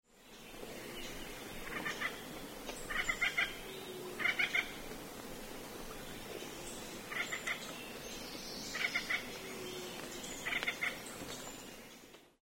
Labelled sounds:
Acorn Woodpecker (Melanerpes formicivorus)
- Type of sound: Call
- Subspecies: lineatus
- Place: paraiso azul, Guatemala
- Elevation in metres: 1700
- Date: 2010-11-26 06:00
- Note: Pine/oak woodland